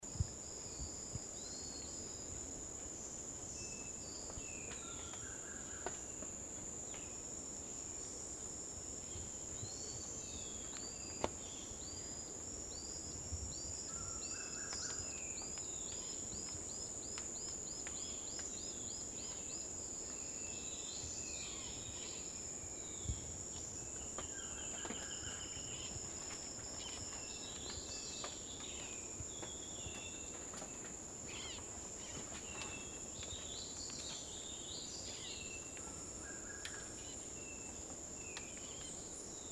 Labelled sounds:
Lanceolated Monklet (Micromonacha lanceolata)
- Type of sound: song
- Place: 20km NNE Pedro Vicente Maldonado, Imbabura, Ecuador
- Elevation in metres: 500
- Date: 1997-07-14 08:30
- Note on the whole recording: Natural song from unseen bird about 4-5m up in lower mid-story in large opening with Heliconia. Recorded simultaneously (and IDed at the time) by Paul Coopmans